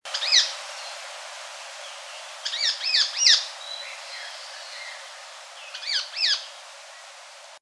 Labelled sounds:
White-collared Foliage-gleaner (Anabazenops fuscus)
- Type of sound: call
- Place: Itatiaia National Park, Três Picos trail, Itatiaia, Rio de Janeiro, Brazil
- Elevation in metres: 1200
- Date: 1999-10-14 00:00